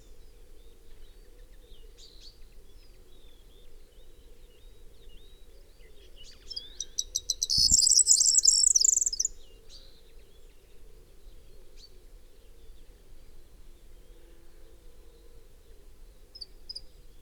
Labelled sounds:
Corn Bunting (Emberiza calandra)
- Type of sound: song